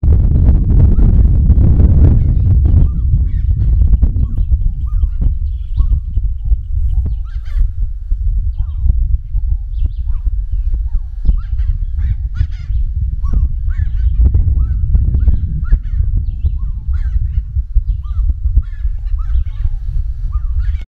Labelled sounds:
Giant Wood Rail (Aramides ypecaha)
- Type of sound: call
- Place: Israelândia, Israelândia, Goiás, Brazil
- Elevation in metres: 420
- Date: 2016-10-29 07:19
- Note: Surrounds of a Dam at Pesque-Pague-Projeto-Pirarucu. With Rodrigo Mathias and Danilo Sousa